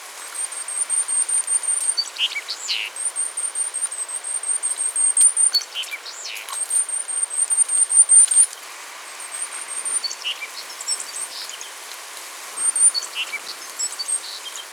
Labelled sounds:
Willow Tit (Poecile montanus)
- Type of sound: alarm call, call, flight call
- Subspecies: salicarius
- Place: Włodawa, włodawski, lubelskie, Poland
- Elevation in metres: 170
- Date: 2019-03-19 09:00